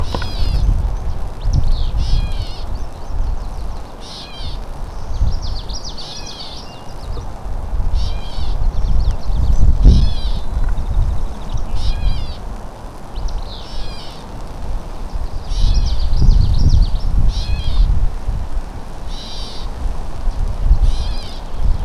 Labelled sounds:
Grey Catbird (Dumetella carolinensis)
- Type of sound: call
- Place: Cle Elum, Kittitas County, Washington, United States
- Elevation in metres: 600
- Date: 2018-07-04 10:30